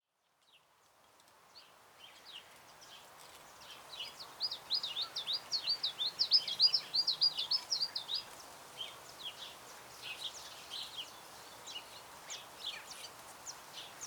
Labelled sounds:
Common Chiffchaff (Phylloscopus collybita)
- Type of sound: song
- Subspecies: tristis
- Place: Sentina Natural Regional Reserve, San Benedetto del Tronto, AP, Italy
- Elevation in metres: 0
- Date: 2024-03-23 09:00